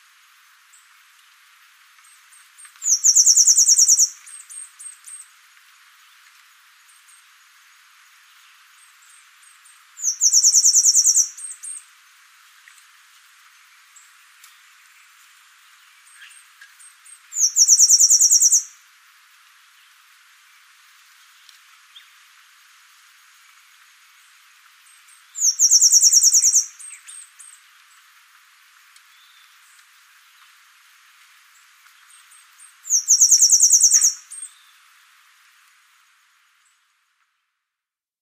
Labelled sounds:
Temminck's Seedeater (Sporophila falcirostris)
- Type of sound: song